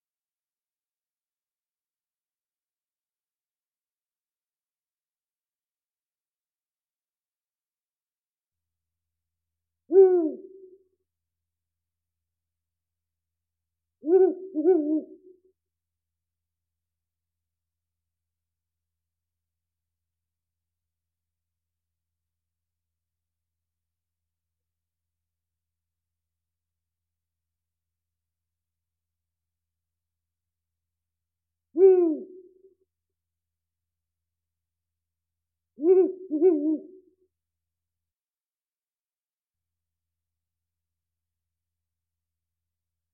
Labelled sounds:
Ural Owl (Strix uralensis)
- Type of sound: call